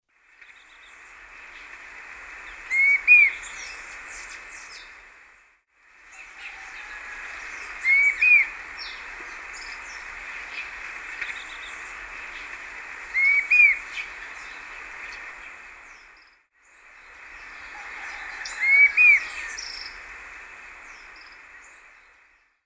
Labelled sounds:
Yellow-crowned Tyrannulet (Tyrannulus elatus)
- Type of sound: song
- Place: Esmeraldas: Playa de Oro, village and vicinity, Río Santiago, Ecuador
- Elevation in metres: 60
- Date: 1997-04-13